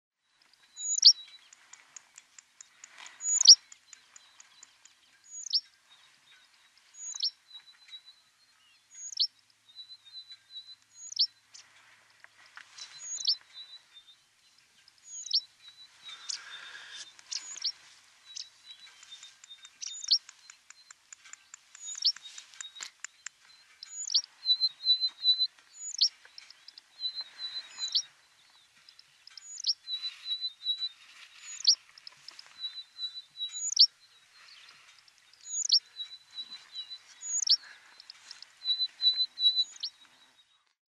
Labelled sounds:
Yellow-breasted Pipit (Anthus chloris)
- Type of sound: display flight
- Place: Wakkerstroom area, Kwazulu-Natal, South Africa
- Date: 2014-11-06 06:00